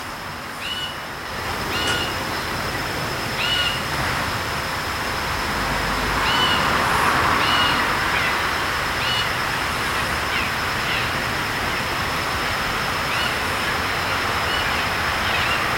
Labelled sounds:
Blue Jay (Cyanocitta cristata)
- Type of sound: call
- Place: Rahway, Union County, New Jersey, United States
- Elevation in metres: 10
- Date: 2019-10-30 15:00
- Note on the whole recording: Jeer and Vrit